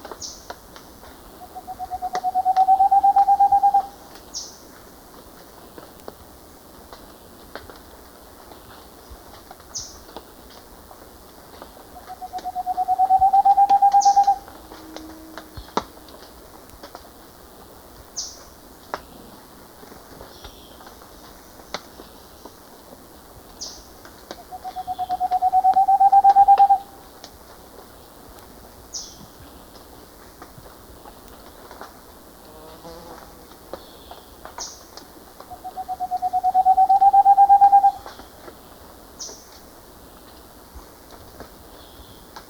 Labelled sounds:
Moustached Antpitta (Grallaria alleni)
- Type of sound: song